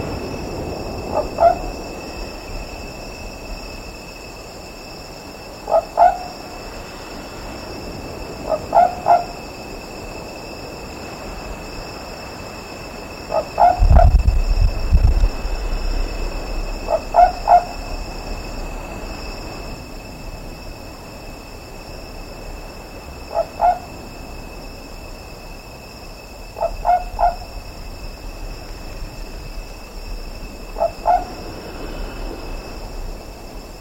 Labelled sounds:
Christmas Boobook (Ninox natalis)
- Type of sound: song